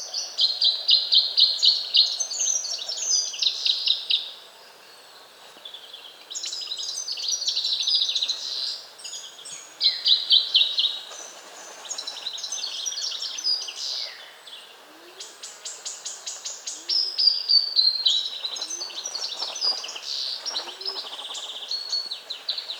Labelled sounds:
North Island Robin (Petroica longipes)
- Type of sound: song